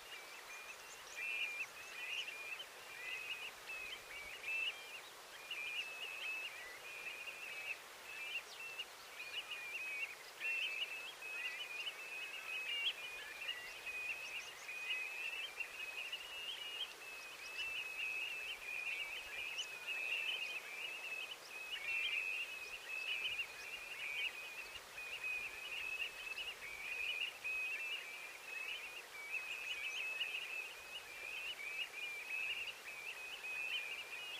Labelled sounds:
Common Ringed Plover (Charadrius hiaticula)